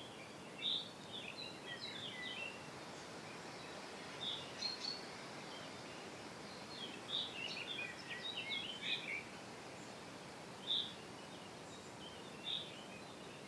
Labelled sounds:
Common Chaffinch (Fringilla coelebs)
- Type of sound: call